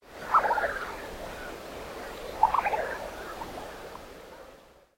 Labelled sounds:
Tufted Duck (Aythya fuligula)
- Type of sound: song
- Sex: male
- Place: Hurppu, Virolahti, Finland
- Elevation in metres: 0
- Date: 2009-05-15 07:00